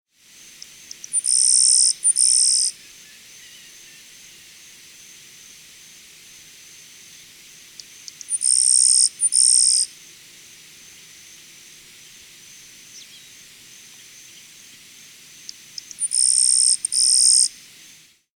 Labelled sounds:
Yellow-browed Sparrow (Ammodramus aurifrons)
- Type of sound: song
- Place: Padre Island near Cumaceba lodge, Loreto, Peru
- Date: 2010-07-30 8:00